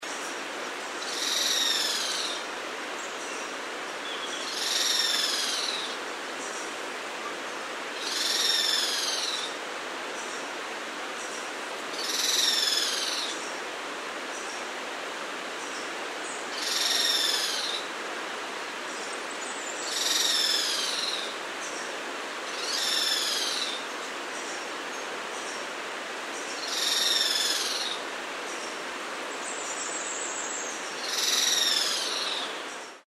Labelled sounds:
Striped Treehunter (Thripadectes holostictus)
- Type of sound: call
- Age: juvenile
- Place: DCS Campoalegre - Carretera entrada San Vicente, Santa Rosa de Cabal, Risaralda, Colombia
- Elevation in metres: 2600
- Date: 2019-12-08 10:00